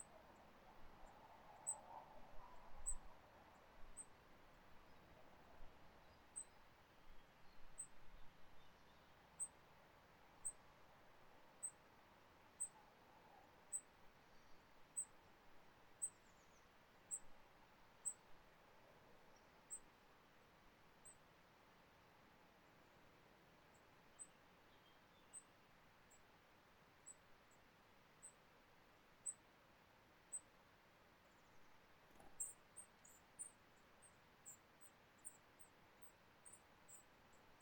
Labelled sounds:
Spotted Flycatcher (Muscicapa striata)